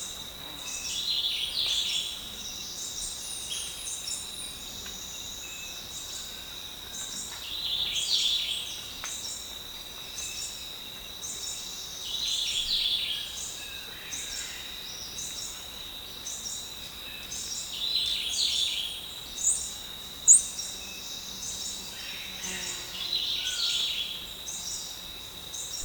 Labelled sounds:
Rufous-naped Greenlet (Pachysylvia semibrunnea)
- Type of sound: song